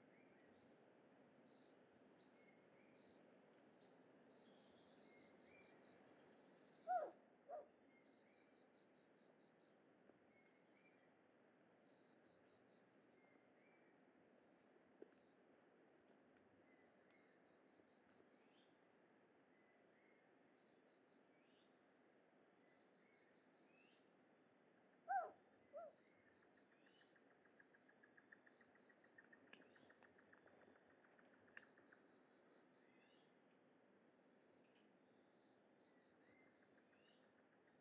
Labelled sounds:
Collared Scops Owl (Otus lettia)
- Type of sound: duet